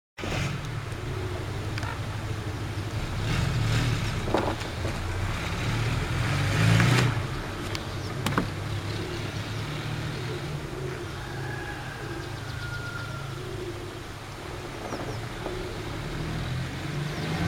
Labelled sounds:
Rock Dove (Columba livia)
- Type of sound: song
- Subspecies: livia
- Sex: male
- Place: Pidvolochys'k, Pidvolochys'kyi district, Ternopil's'ka oblast, Ukraine
- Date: 2018-04-01 12:39
- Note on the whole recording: males displaying on the roof